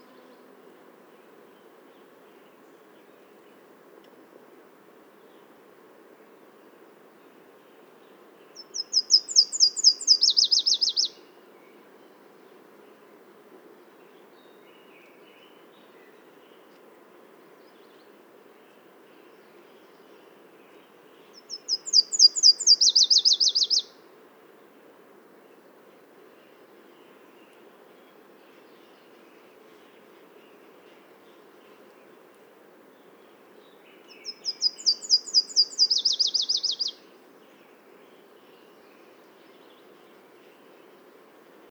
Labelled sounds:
Nashville Warbler (Leiothlypis ruficapilla)